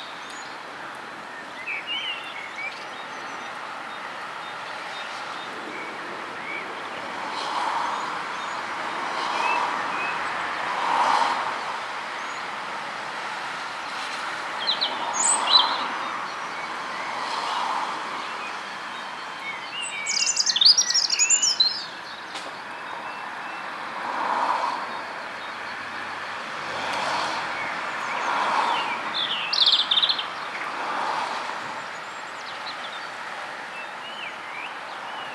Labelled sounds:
European Robin (Erithacus rubecula)
- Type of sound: song